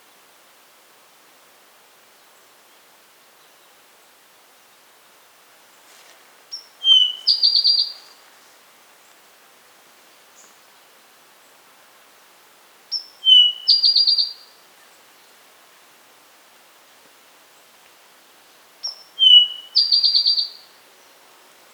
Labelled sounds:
Eastern Towhee (Pipilo erythrophthalmus)